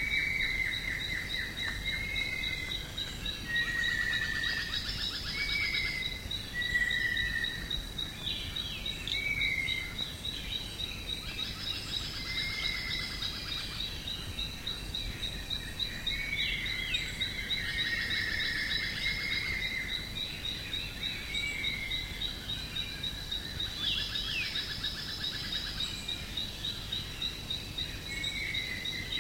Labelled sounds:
Rufous-tailed Foliage-gleaner (Anabacerthia ruficaudata)
- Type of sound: song